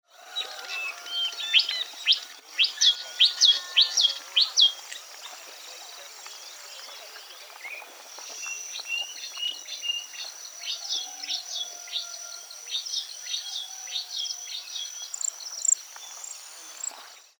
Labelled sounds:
Red-faced Cisticola (Cisticola erythrops)
- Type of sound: call, song
- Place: Sempaya, Semuliki National Park, Bundibugyo, Western Region, Uganda
- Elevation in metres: 700
- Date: 2015-03-07 06:45
- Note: Two individuals counter-singing briefly. Habitat: field